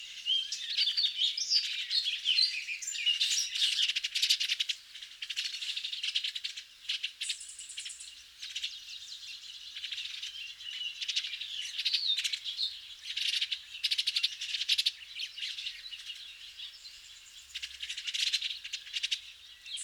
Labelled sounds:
Orchard Oriole (Icterus spurius)
- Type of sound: call, song
- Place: MEX, Oax, oaxaca Jardin Botanico, Mexico
- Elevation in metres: 1600
- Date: 2020-04-26 07:00
- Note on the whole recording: wildtronics mono amplified tascam DR05 Aufilter a -1.5 and Normalized at -10db